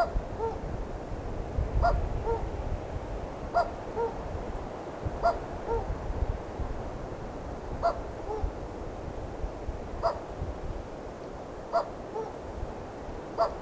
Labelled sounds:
Common Cuckoo (Cuculus canorus)
- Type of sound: song